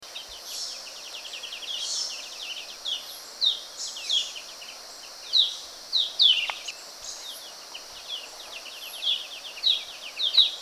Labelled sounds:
Yellow-throated White-eye (Zosterops metcalfii)
- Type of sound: call
- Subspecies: metcalfii
- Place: Isabel Island - 500m sw of Tiratonga village, Solomon Islands
- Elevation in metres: 500
- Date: 2015-09-22 08:09